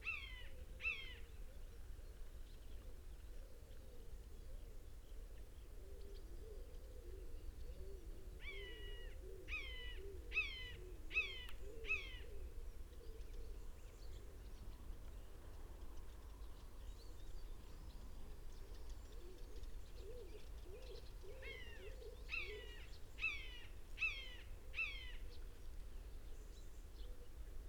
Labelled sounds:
Common Buzzard (Buteo buteo)